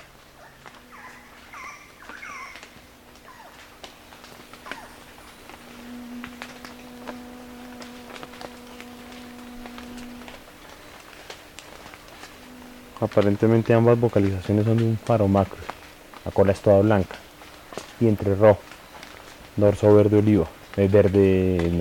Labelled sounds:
Crested Quetzal (Pharomachrus antisianus)